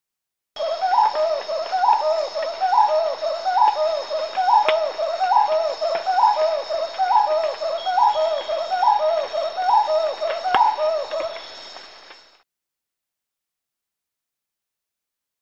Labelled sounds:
Marbled Wood Quail (Odontophorus gujanensis)
- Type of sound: song
- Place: BDFFP, Amazonas state, Brazil
- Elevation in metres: 110